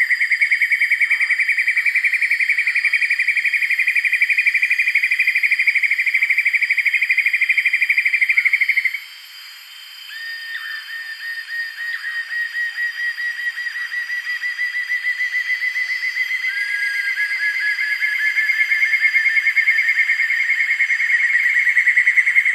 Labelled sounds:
Black-and-yellow Broadbill (Eurylaimus ochromalus)